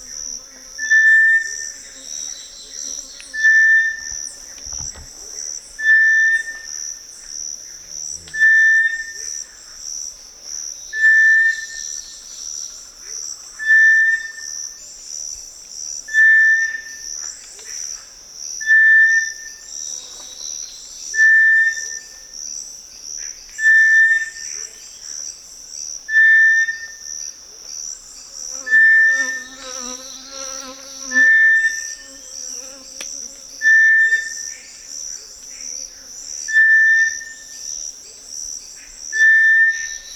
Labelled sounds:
Cinereous Tinamou (Crypturellus cinereus)